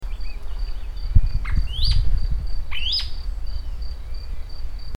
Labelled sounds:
Chestnut-capped Piha (Lipaugus weberi)
- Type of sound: song
- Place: Finca Costa Rica, Amalfi, Antioquia, Colombia
- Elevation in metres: 1800
- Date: 2008-02-07 09:45
- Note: Wow! Bird found by eye, initially! Hard to say what is a call and what -exactly- is the song. According to the describing article, this rec. should be the song